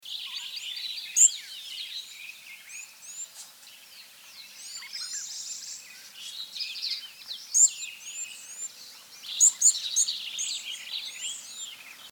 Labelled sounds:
Blue Waxbill (Uraeginthus angolensis)
- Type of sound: call, song
- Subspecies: niassensis
- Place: Mkhuze Game Reserve, Kwazulu-Natal, South Africa
- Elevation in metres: 120
- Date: 2019-11-06 06:45